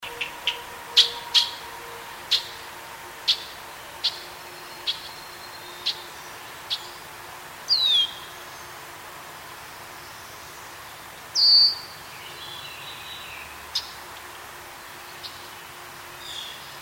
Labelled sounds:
Red-winged Blackbird (Agelaius phoeniceus)
- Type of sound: flight call
- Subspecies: phoeniceus
- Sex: male
- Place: Yard, Croton, New York, United States
- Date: 2014-05-10 09:30